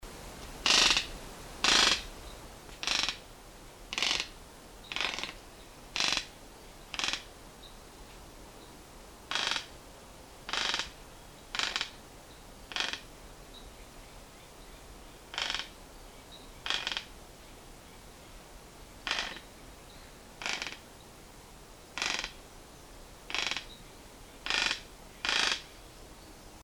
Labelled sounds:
Black-billed Mountain Toucan (Andigena nigrirostris)
- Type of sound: Rattle
- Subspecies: spilorhynchus
- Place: Finca Yerbabuenal (sobre Toche), canon del rio Toche, Tolima, Colombia
- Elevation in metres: 2400
- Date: 1998-10-01 07:04